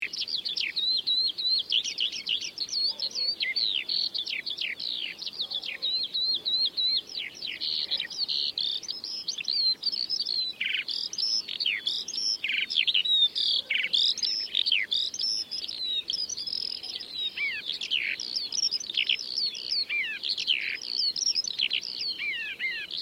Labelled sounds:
Eurasian Skylark (Alauda arvensis)
- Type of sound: song
- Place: Horni Lipka, Kralicky Sneznik Mts., Eastern Bohemia, Czech Republic
- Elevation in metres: 600
- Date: 2009-06-14 7:00